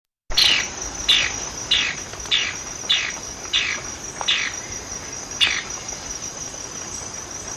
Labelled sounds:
Golden-winged Tody-Flycatcher (Poecilotriccus calopterus)
- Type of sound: song
- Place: 1km from Nanay River, near Mishana, Peru
- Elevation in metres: 100
- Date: 2006-01-24
- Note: scub at edge of forest and agriculture